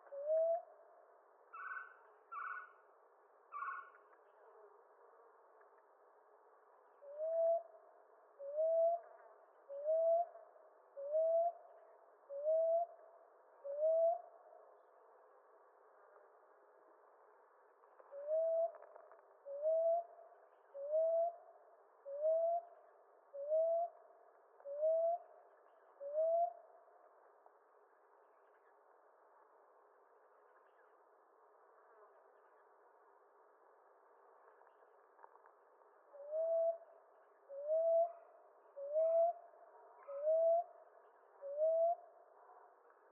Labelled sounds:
Common Ground Dove (Columbina passerina)
- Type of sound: song